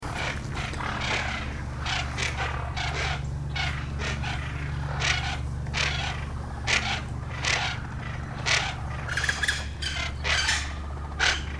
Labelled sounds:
Plain Chachalaca (Ortalis vetula)
- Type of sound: call
- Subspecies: mccalli
- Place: Bentsen Rio Grande Valley State Park, Hidalgo County, Texas, United States
- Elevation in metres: 40
- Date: 2014-11-25 08:18
- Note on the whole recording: About 30 birds at feeding station, where a volunteer staff member was busy putting up the peanut butter. Birds were obviously restless, both on ground, in trees and sometimes on the volunteer. Cloudy weather. Recorded with internal microphone of Edirol R09-HR